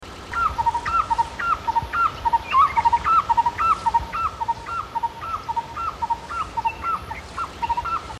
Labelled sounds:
Black-collared Barbet (Lybius torquatus)
- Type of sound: duet, song
- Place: Bonamanzi Game Park, KwaZulu-Natal, South Africa
- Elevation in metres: 65
- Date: 2003-10-05
- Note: tooo puudly; first bird sings the tooo, second the puudly